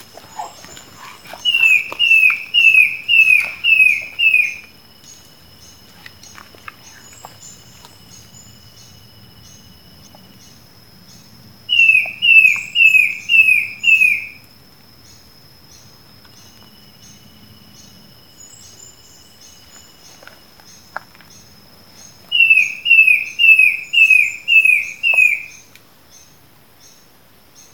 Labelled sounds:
Blue-lored Antbird (Percnostola immaculata)
- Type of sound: song
- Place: RNA Arrierito Antioqueño, Anorí, Antioquia, Colombia
- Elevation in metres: 1800
- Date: 2019-12-28 08:42